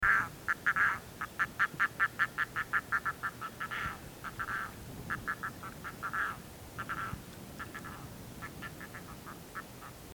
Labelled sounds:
Red-throated Loon (Gavia stellata)
- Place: Shetland, United Kingdom
- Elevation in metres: 50
- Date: 2009-08-24
- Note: Bird in flight overhead